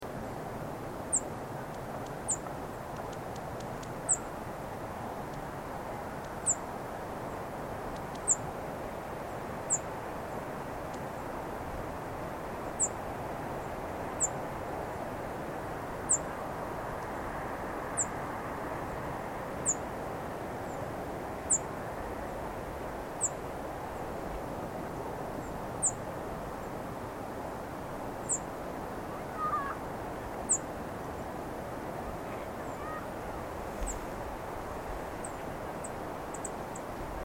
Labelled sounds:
Cirl Bunting (Emberiza cirlus)
- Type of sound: call
- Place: Chaira trasduna, Artes, Ribeira Galicia, Spain
- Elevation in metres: 10
- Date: 2021-12-05 18:00
- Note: Calling from the ground